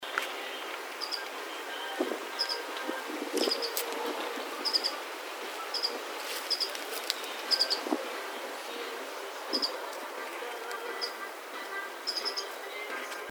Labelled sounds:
Swallow-winged Puffbird (Chelidoptera tenebrosa)
- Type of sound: song
- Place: Puerto Lopez, Meta, Colombia
- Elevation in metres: 170
- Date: 2013-03-04 08:30